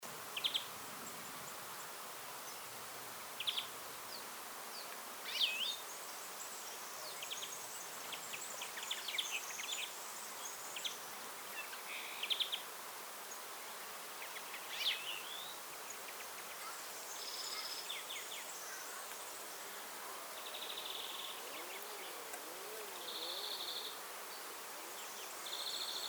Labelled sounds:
European Greenfinch (Chloris chloris)
- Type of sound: call, song
- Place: Montargil, Ponte de Sor, Portalegre, Portugal
- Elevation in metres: 80
- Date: 2014-03-12 11:30
- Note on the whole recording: Habitat: Salix sp